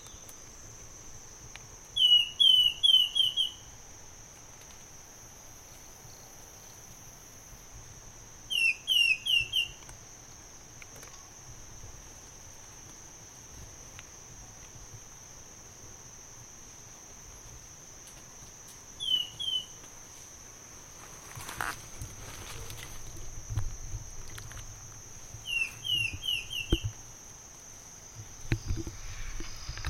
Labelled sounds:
Recurve-billed Bushbird (Clytoctantes alixii)
- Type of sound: call